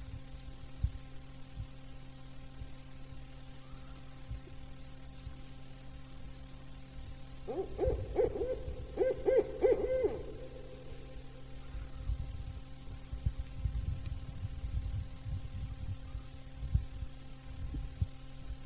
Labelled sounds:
Barred Owl (Strix varia)
- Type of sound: call